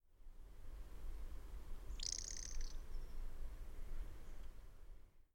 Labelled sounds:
Mistle Thrush (Turdus viscivorus)
- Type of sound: call
- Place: Sylt, Schleswig-Holstein, Germany
- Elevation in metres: 0
- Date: 2016-10-23 12:30